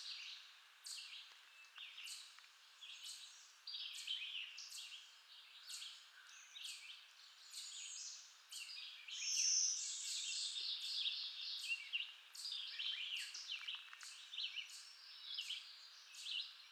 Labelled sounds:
Blue-winged Warbler (Vermivora cyanoptera)
- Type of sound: song